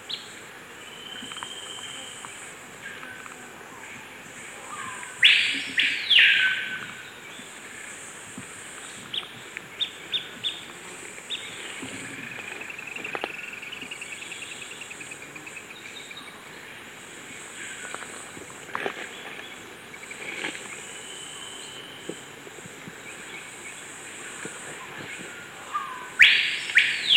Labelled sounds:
Screaming Piha (Lipaugus vociferans)
- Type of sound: song